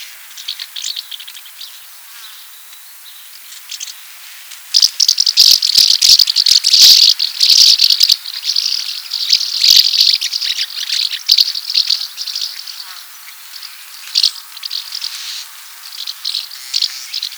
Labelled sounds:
Common House Martin (Delichon urbicum)